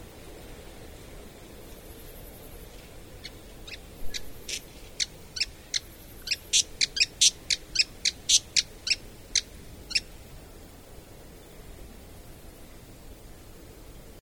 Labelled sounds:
Hooded Visorbearer (Augastes lumachella)
- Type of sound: song